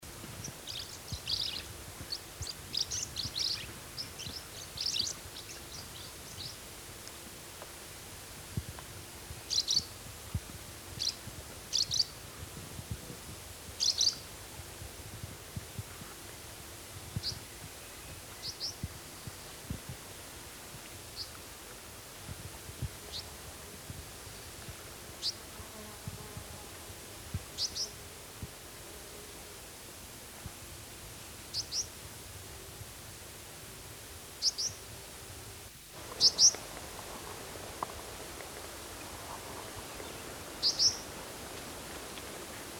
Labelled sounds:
Pale-footed Swallow (Orochelidon flavipes)
- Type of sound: flight call
- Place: Zamora-Chinchipe: Quebrada Honda, Ecuador
- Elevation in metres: 2500
- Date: 2004-10-22 09:20
- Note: 2 call types, single bird. Upper montane forest